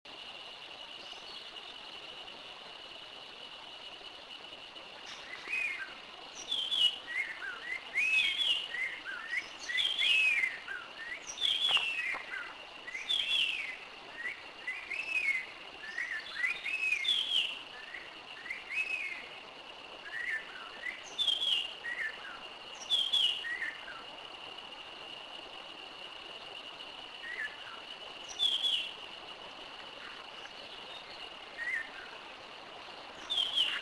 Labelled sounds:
Black Hawk-Eagle (Spizaetus tyrannus)
- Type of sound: song
- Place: La Rampla, Miraflor, Esteli, Nicaragua
- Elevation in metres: 1300
- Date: 2009-07-04 7:00